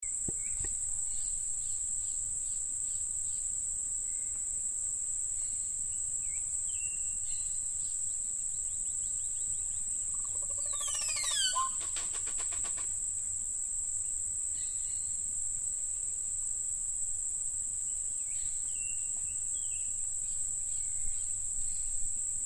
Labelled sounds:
Crested Oropendola (Psarocolius decumanus)
- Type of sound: song
- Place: Puerto Libertador, Córdoba, Colombia
- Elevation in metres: 90
- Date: 2016-12-02 16:00